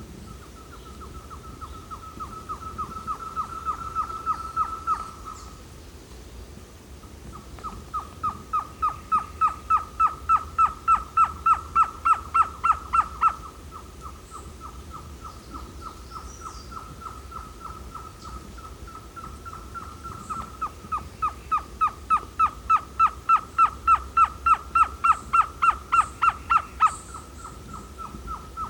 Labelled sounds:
Surucua Trogon (Trogon surrucura)
- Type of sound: song